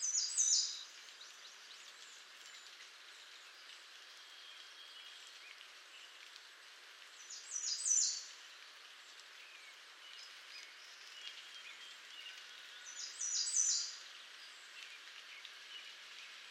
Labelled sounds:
American Redstart (Setophaga ruticilla)
- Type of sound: song